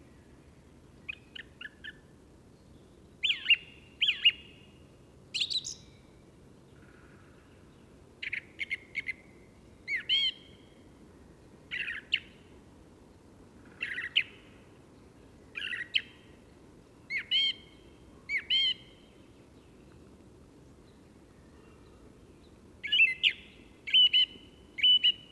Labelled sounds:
Song Thrush (Turdus philomelos)
- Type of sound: song